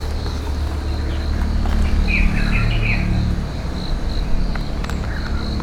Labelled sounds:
Light-vented Bulbul (Pycnonotus sinensis)
- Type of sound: song
- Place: Shuangxi District, New Taipei City, Taiwan
- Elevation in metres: 20
- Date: 2023-01-14 07:10